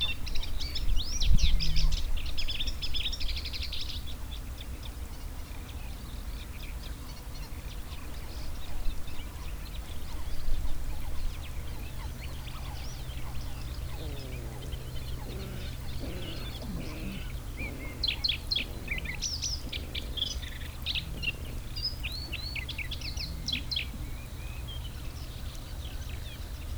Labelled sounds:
Moustached Warbler (Acrocephalus melanopogon)
- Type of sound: song